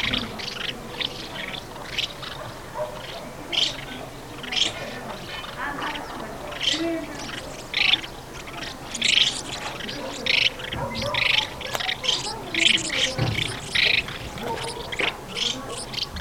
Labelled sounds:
Common House Martin (Delichon urbicum)